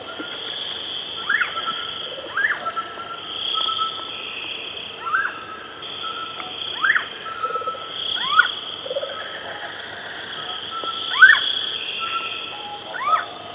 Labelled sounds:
Blyth's Frogmouth (Batrachostomus affinis)
- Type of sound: call
- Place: Jelebu District (near Simpang Pertang), Negeri Sembilan, Malaysia
- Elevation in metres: 130
- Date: 1986-02-05 05:00
- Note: Edge of tall, secondary forest around research station. At least two birds present. Leaf Monkeys in background